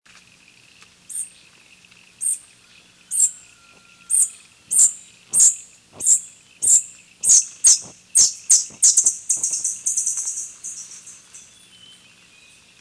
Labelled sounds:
Dusky Bush Tanager (Chlorospingus semifuscus)
- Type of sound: end of song
- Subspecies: semifuscus
- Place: Pichincha: Tandayapa ridge 3 km SSW Tandayapa, Ecuador
- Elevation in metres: 2300
- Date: 1993-09-22 07:20